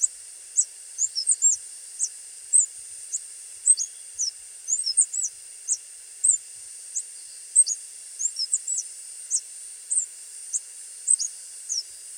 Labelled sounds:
Stripe-throated Hermit (Phaethornis striigularis)
- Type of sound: song